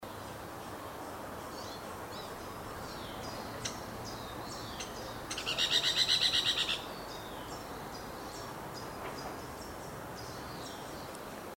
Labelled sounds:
Smoky-brown Woodpecker (Leuconotopicus fumigatus)
- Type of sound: song
- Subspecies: fumigatus
- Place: Humedal de Cordoba, Bogota, Cundinamarca, Colombia
- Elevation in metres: 2600
- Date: 2007-08-10 12:00